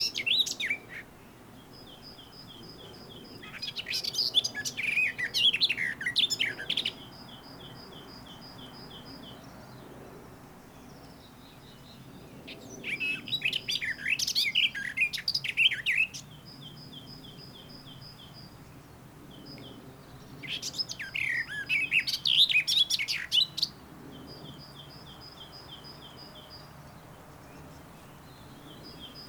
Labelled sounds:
Garden Warbler (Sylvia borin)
- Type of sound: song
- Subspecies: borin
- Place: Gonfreville-l'Orcher, Seine-Maritime, Normandie, France
- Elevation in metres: 0
- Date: 2018-05-24 12:00